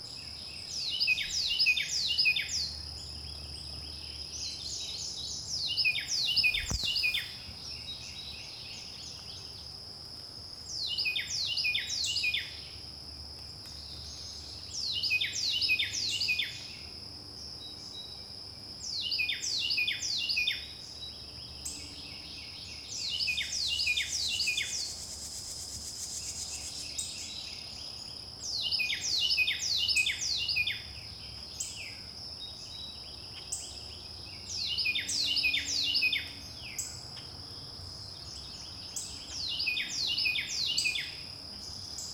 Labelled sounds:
Carolina Wren (Thryothorus ludovicianus)